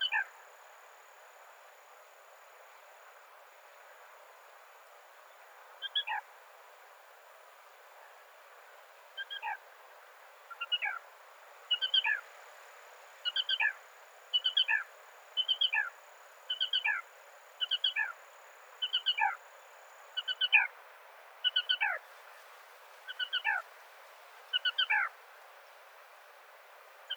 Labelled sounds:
Black Rail (Laterallus jamaicensis)
- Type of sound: song